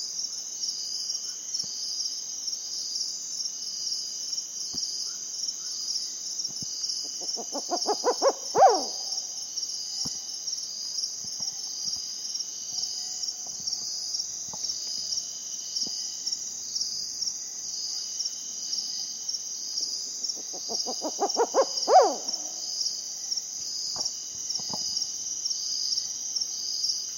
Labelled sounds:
Black-banded Owl (Strix huhula)
- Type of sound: song